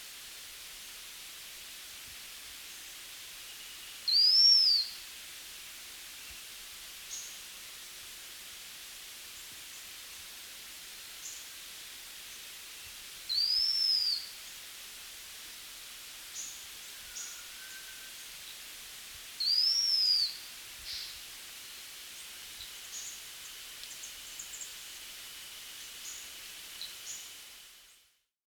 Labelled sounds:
Slaty-backed Chat-Tyrant (Ochthoeca cinnamomeiventris)
- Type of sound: call